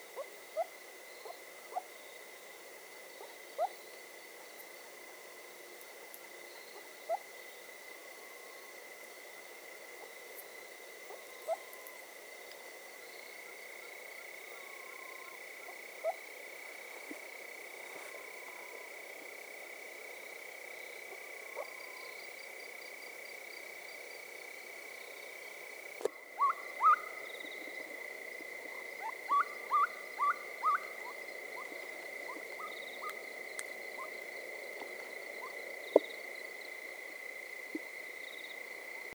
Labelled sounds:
Pauraque (Nyctidromus albicollis)
- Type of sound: call